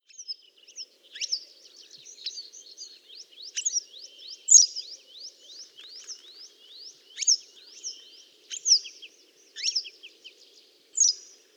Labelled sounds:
Western Yellow Wagtail (Motacilla flava)
- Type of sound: song
- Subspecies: thunbergi
- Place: Stensjön, Bjuråker, Hälsingland, Sweden
- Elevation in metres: 340
- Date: 2020-05-22 04:50
- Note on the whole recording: Recorded : Other distinguishable species: General observations: Northern coniferious forest. Mire close to a small lake. Male grey-headed wagtail flies among short-grown pine trees while singing. Classification and rendering: NatureGuides, 2020, Birds of Western Palearctic, AppStore; Svensson, Mullarney and Zetterström, 2009, Collins Bird Guide, Second Edition, HarperCollinsPublishers Recording equipment: Dodotronic Hi-sound Stereo AOL Parabolic Microphone, Olympus LS-P4 Recorder